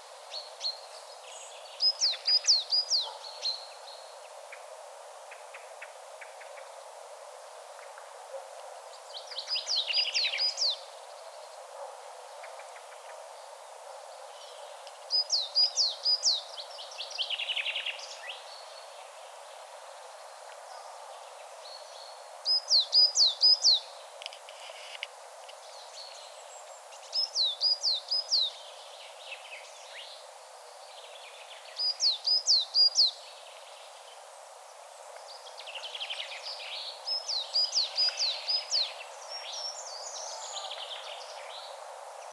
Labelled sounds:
Coal Tit (Periparus ater)
- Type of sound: song